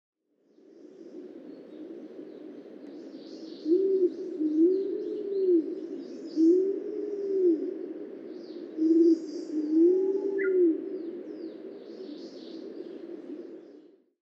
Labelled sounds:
Japanese Wood Pigeon (Columba janthina)
- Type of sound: song
- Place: Tairo-Ike, Miyakejima, Japan
- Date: 2015-05-21 10:00